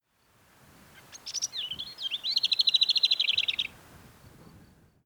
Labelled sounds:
Lesser Whitethroat (Curruca curruca)
- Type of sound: song
- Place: Saint-Vallier-de-Thiey, Alpes-Maritimes, Provence-Alpes-Côte d'Azur, France
- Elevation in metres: 1200
- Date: 2015-05-09 17:30